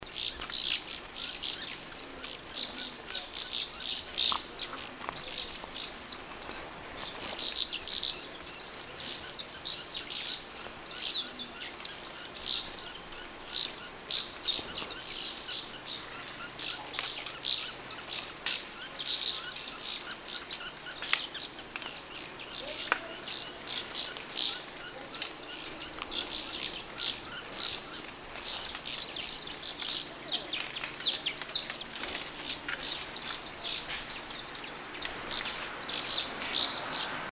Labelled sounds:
Rufous-vented Yuhina (Yuhina occipitalis)
- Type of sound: call
- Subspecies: occipitalis
- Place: Kori La, Mongar, Bhutan
- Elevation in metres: 2000
- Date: 2012-11-19 09:30